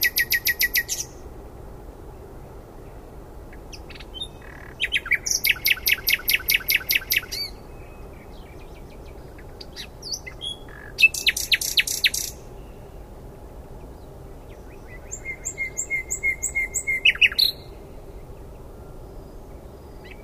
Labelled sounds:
Common Nightingale (Luscinia megarhynchos)
- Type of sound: song